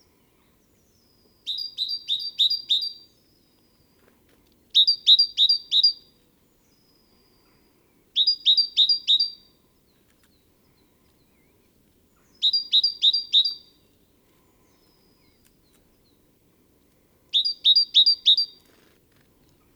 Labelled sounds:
Great Tit (Parus major)
- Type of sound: song